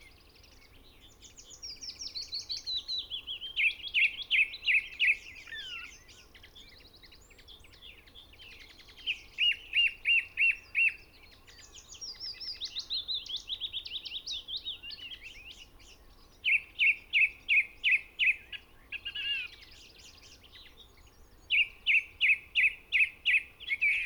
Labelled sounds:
Song Thrush (Turdus philomelos)
- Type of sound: song